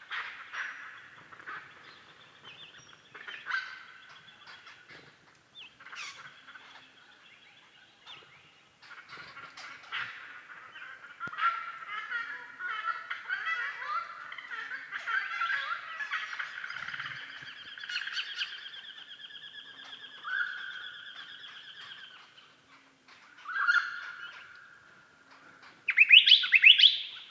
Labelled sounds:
Noisy Friarbird (Philemon corniculatus)